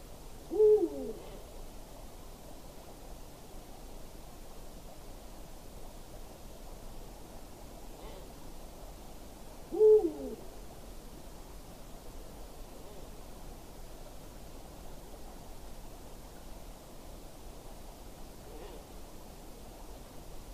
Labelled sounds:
Eurasian Eagle-Owl (Bubo bubo)